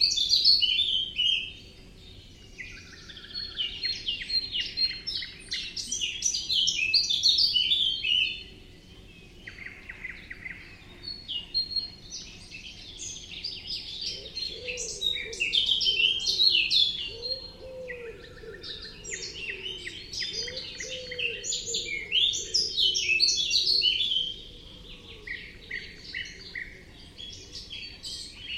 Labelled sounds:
Eurasian Blackcap (Sylvia atricapilla)
- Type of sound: song